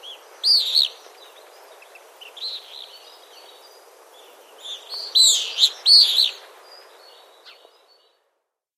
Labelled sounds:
Pallid Swift (Apus pallidus)
- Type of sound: flight call
- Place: Troodos, Limassol, Cyprus
- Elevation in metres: 1700
- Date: 2016-04-06 13:00